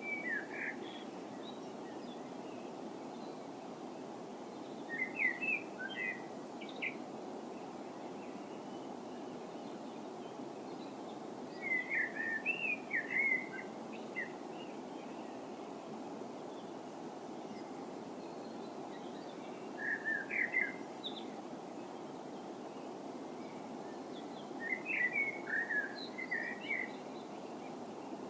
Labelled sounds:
Common Blackbird (Turdus merula)
- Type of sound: song